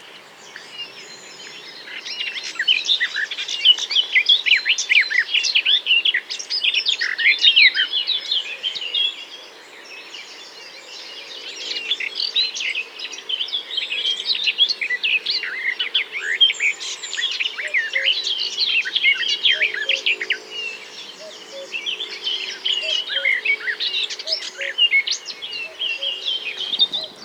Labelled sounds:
Garden Warbler (Sylvia borin)
- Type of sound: song